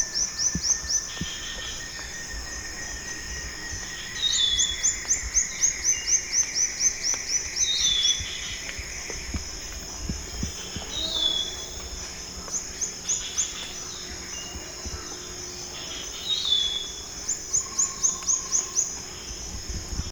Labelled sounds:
Ruby-cheeked Sunbird (Chalcoparia singalensis)
- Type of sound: song
- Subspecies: borneana
- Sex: male
- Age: adult
- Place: Kinabatangan District (near Kinabatangan), Bahagian Sandakan, Sabah, Malaysia
- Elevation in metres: 20
- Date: 2022-05-26 06:00